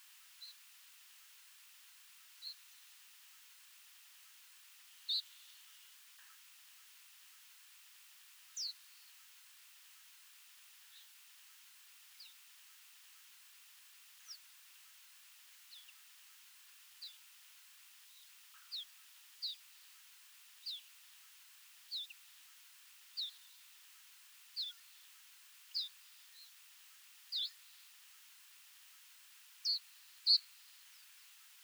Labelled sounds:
Common Reed Bunting (Emberiza schoeniclus)